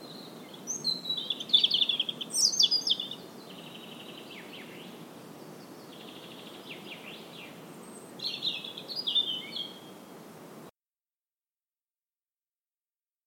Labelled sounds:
European Robin (Erithacus rubecula)
- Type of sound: song